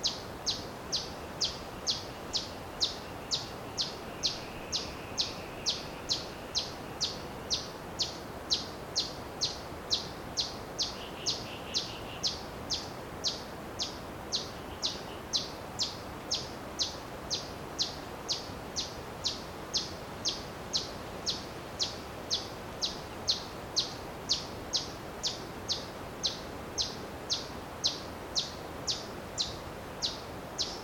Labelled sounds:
Common Bush Tanager (Chlorospingus flavopectus)